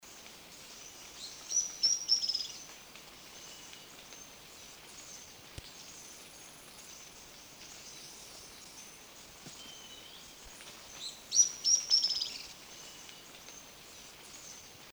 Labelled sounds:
Line-cheeked Spinetail (Cranioleuca antisiensis)
- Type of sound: song
- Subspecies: antisiensis
- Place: Reserva Tundo, Sozoranga, Loja, Ecuador
- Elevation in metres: 1700
- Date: 1998-04-25
- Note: With Syndactyla ruficollis